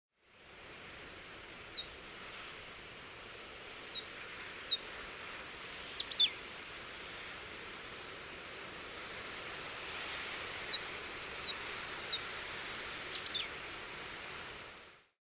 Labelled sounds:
Rufous Bristlebird (Dasyornis broadbenti)
- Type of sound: song
- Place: Point Addis, Victoria, Australia
- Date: 2023-10-13 08:00